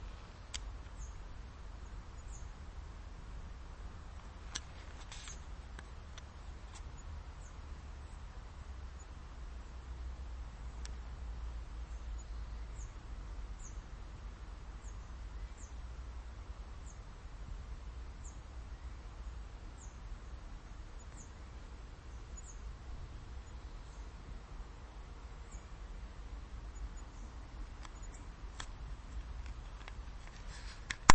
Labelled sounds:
Hawfinch (Coccothraustes coccothraustes)
- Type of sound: alarm call, call, flight call
- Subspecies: coccothraustes
- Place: Gmina Kęty (near Kęty), Powiat oświęcimski, Małopolskie, Poland
- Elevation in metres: 280
- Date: 2021-03-09 14:31